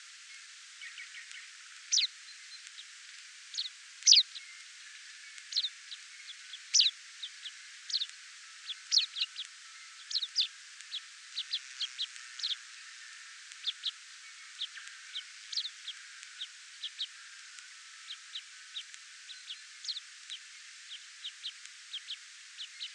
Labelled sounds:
Tawny Pipit (Anthus campestris)
- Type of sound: call, flight call
- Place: Albussac, Corrèze, Nouvelle-Aquitaine, France
- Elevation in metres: 500
- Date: 2023-09-10 7:32
- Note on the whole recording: cris de contact et cris typiques : bande de 5 Pipits rousselines en halte